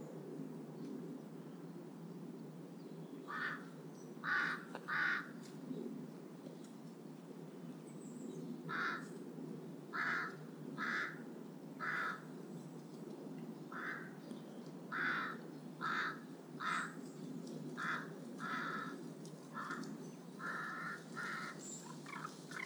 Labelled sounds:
Carrion Crow (Corvus corone)